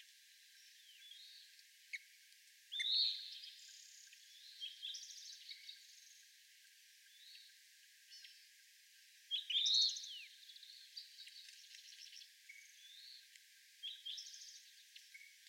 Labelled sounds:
Ash-throated Flycatcher (Myiarchus cinerascens)